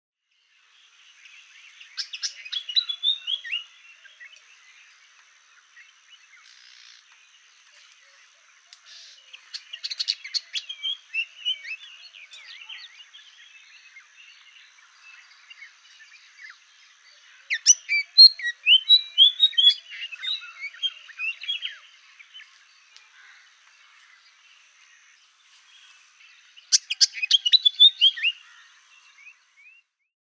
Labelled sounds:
White-spotted Fantail (Rhipidura albogularis)
- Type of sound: call, song, call and song
- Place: Near Bickatty, The Nilgiris County, Tamil Nadu, India
- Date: 2017-04-17 6:15